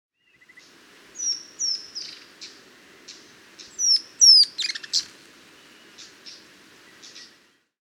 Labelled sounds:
Red-tailed Comet (Sappho sparganurus)
- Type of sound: song
- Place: Calilegua NP, Jujuy, Argentina
- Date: 2013-10-20 12:00